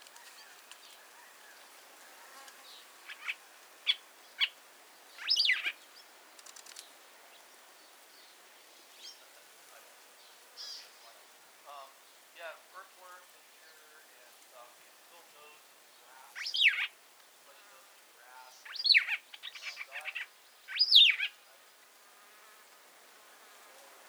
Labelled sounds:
Hawaii Elepaio (Chasiempis sandwichensis)